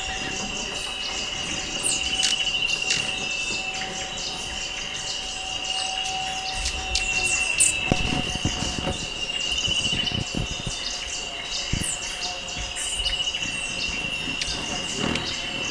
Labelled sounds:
Crowned Woodnymph (Thalurania colombica)
- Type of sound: song